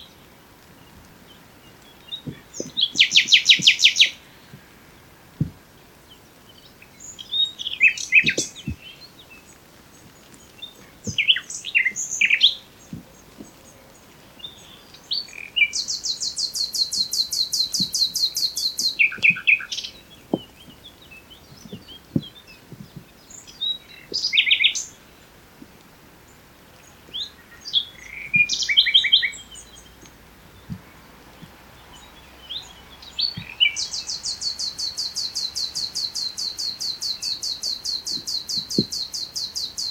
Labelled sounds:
Common Nightingale (Luscinia megarhynchos)
- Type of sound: song